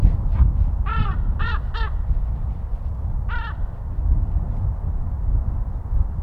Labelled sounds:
Northern Raven (Corvus corax)
- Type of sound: call
- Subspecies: varius
- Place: Reykjavík, Capital Region, Iceland
- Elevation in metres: 10
- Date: 2020-01-29 13:00